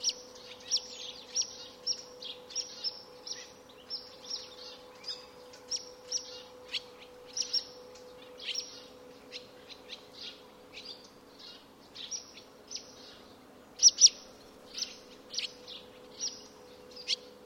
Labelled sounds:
Barn Swallow (Hirundo rustica)
- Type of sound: flight call